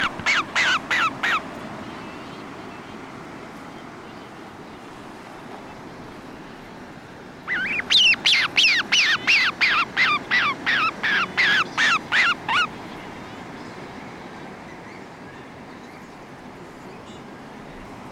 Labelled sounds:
White-faced Storm Petrel (Pelagodroma marina)
- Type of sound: call
- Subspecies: hypoleuca
- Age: adult
- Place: Selvagem Grande, Ilhas Selvagens, Portugal
- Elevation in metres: 80
- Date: 2016-04-02 00:30
- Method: field recording, in the hand